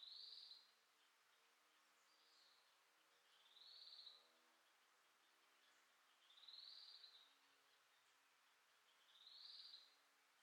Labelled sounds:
Tropical Kingbird (Tyrannus melancholicus)
- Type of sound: Dawn song